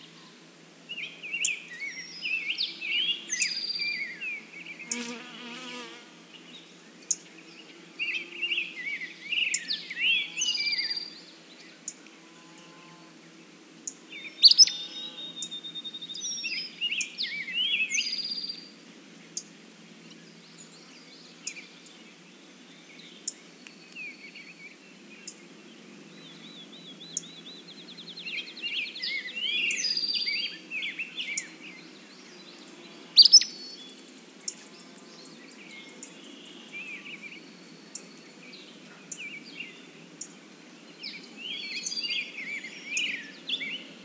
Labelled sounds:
Acadian Flycatcher (Empidonax virescens)
- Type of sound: song